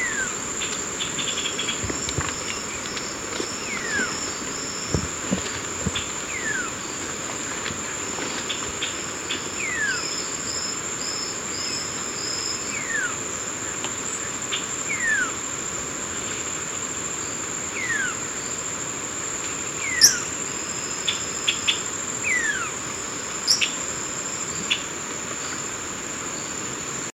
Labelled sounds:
Fasciated Antshrike (Cymbilaimus lineatus)
- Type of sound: call